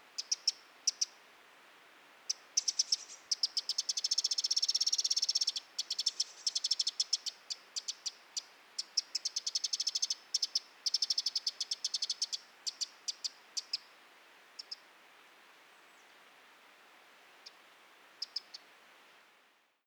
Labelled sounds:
Eurasian Wren (Troglodytes troglodytes)
- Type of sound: alarm call